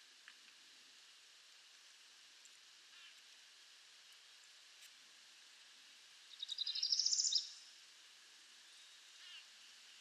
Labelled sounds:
Tropical Parula (Setophaga pitiayumi)
- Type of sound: song